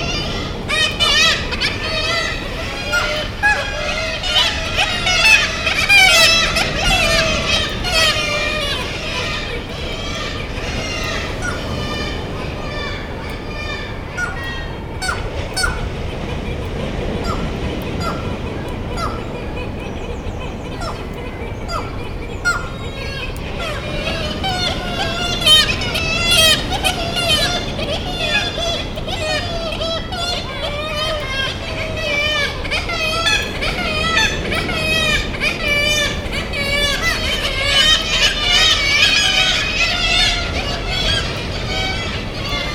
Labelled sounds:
Black-legged Kittiwake (Rissa tridactyla)